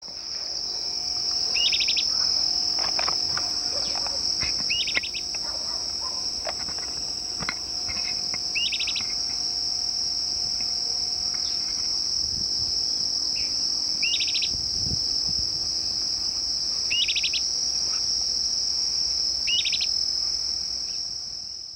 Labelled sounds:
Bran-colored Flycatcher (Myiophobus fasciatus)
- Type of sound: call
- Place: RPPN Pontal da Barra - Pelotas, Rio Grande do Sul, Brazil
- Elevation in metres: 0
- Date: 2008-02-22 07:40